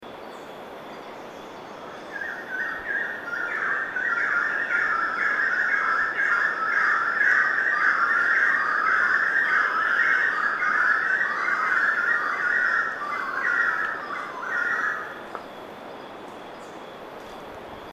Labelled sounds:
Chestnut Wood Quail (Odontophorus hyperythrus)
- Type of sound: song
- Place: Otun Quimbaya, Colombia
- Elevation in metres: 1900